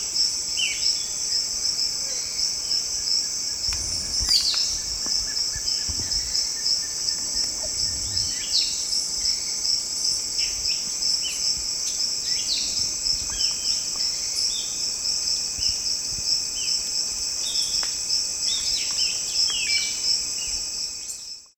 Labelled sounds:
Red-billed Pied Tanager (Lamprospiza melanoleuca)
- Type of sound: call